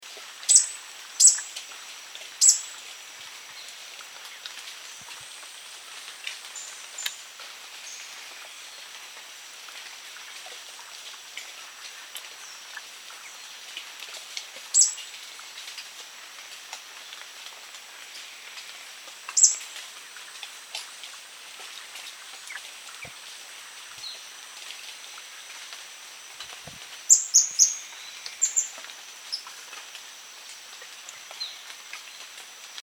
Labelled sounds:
Checker-throated Stipplethroat (Epinecrophylla fulviventris)
- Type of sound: call
- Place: Nusagandi, Panama
- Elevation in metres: 360
- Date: 2016-12-18